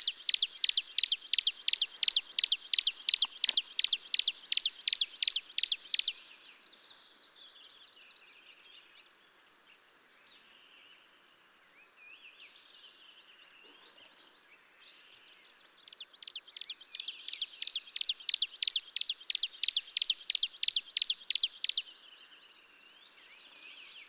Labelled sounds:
Chinese Leaf Warbler (Phylloscopus yunnanensis)